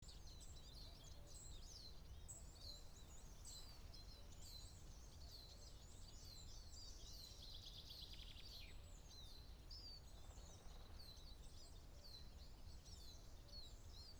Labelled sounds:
Eurasian Siskin (Spinus spinus)
- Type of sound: call, song
- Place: Sym, Astara, Azerbaijan
- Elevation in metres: 500
- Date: 2019-04-17 07:00